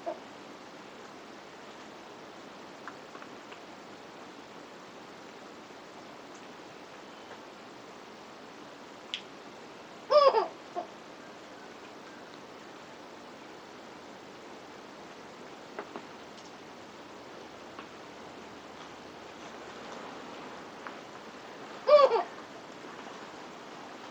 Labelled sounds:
Jocotoco Antpitta (Grallaria ridgelyi)
- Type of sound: song